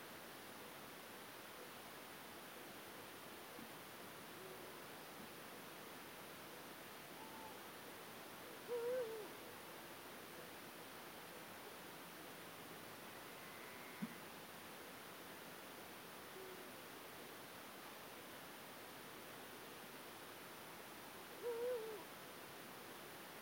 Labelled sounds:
Eurasian Eagle-Owl (Bubo bubo)
- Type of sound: song